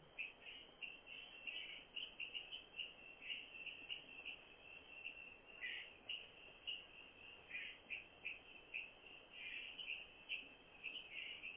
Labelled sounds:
Mottled Owl (Strix virgata)
- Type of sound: song